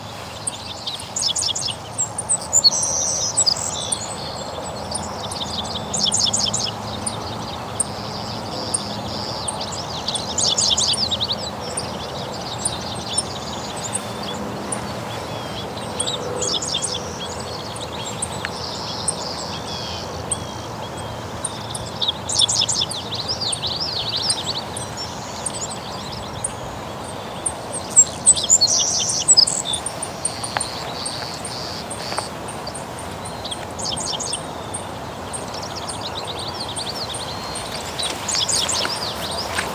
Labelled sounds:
Dickcissel (Spiza americana)
- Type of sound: song
- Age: adult
- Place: Battle Creek Upper Afton (near Maplewood), Ramsey County, Minnesota, United States
- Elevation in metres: 300
- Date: 2023-06-25 6:38
- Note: natural vocalization from a beautiful medium tall grass wet field